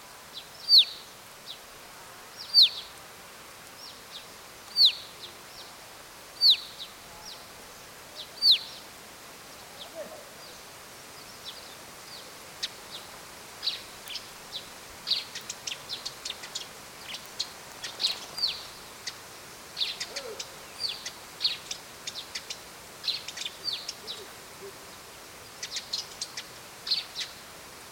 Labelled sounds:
Russet Sparrow (Passer cinnamomeus)